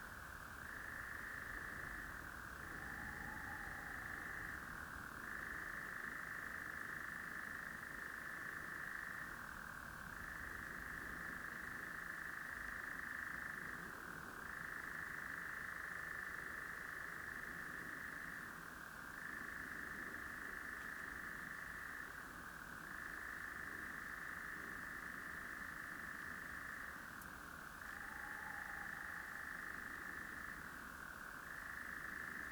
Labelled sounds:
European Nightjar (Caprimulgus europaeus)